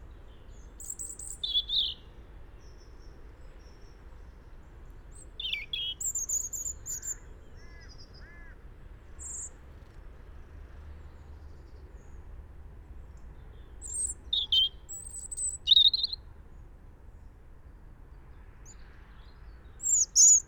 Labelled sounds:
European Robin (Erithacus rubecula)
- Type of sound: song